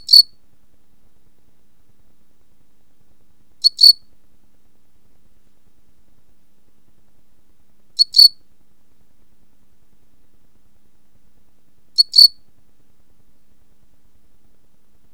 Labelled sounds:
Truljalia versicolor
- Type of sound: calling song
- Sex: male
- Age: adult
- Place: Chiang Mai, foothills of Doi Suthep, Huei Kaeo to Monthatarn Waterfall, Thailand
- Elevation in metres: 450
- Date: 1997-05-07 22:30
- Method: studio recording
- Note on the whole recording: Filename: 2561trul.wav; light: dark; tape no.: D34; unterbrochener Gesang und Steigerung zu Crescendo